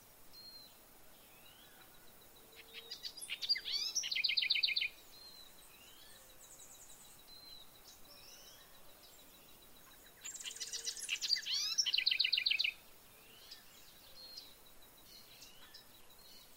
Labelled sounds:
House Wren (Troglodytes aedon)
- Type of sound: song